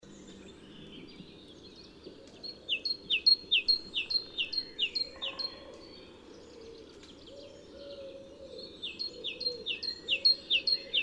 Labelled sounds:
Great Tit (Parus major)
- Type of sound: song
- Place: Llac de Graugés, Avià, El Berguedà, Catalunya, Spain
- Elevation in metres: 600
- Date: 2019-03-10 09:30